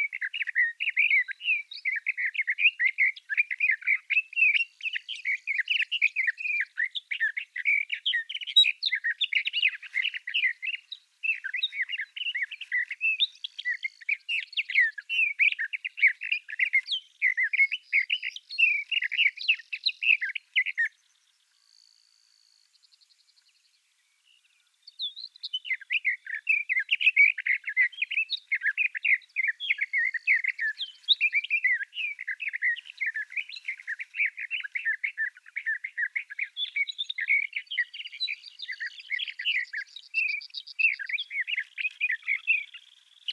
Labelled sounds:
Sage Thrasher (Oreoscoptes montanus)
- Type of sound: song